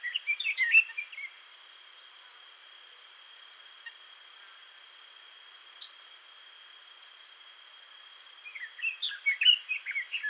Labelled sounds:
Scott's Oriole (Icterus parisorum)
- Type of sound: subsong